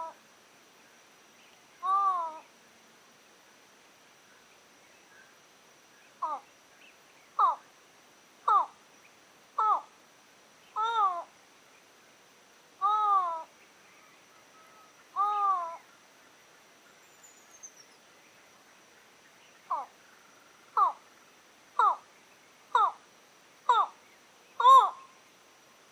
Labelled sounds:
Collared Forest Falcon (Micrastur semitorquatus)
- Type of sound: song